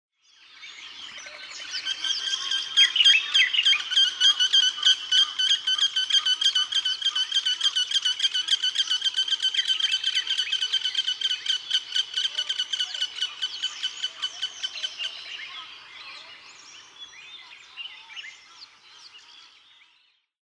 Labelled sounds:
Nubian Woodpecker (Campethera nubica)
- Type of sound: call
- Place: Lake Awassa, Ethiopia
- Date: 2015-12-18 6:30